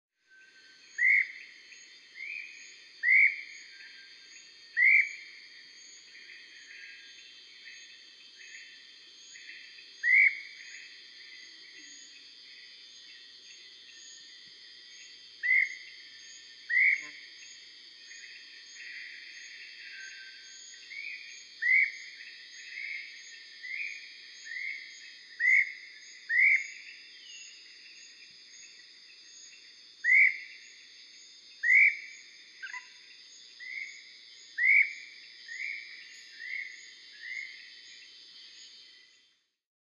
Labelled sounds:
White-fronted Manakin (Lepidothrix serena)
- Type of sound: song
- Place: Brownsberg, Brokopondo, Suriname
- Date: 2014-03-20 10:30